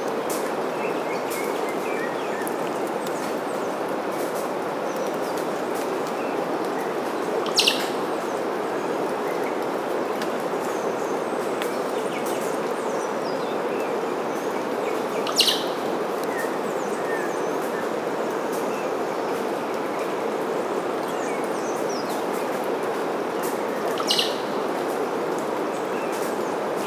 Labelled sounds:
Russet-backed Oropendola (Psarocolius angustifrons)
- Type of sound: call